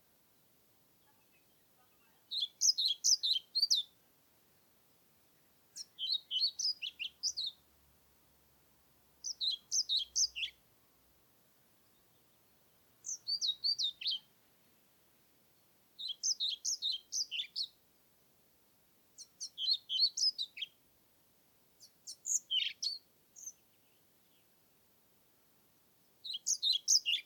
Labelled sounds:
European Pied Flycatcher (Ficedula hypoleuca)
- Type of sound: song